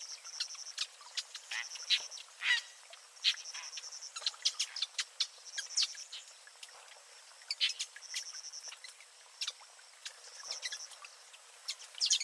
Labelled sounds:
Black-headed Weaver (Ploceus melanocephalus)